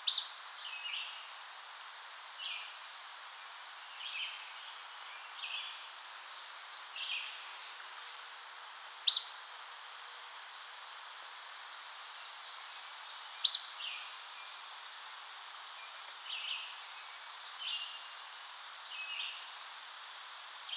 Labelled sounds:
Acadian Flycatcher (Empidonax virescens)
- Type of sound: call